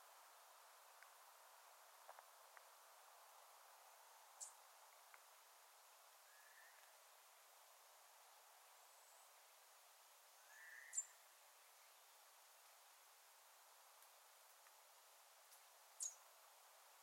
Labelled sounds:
Pink-headed Warbler (Cardellina versicolor)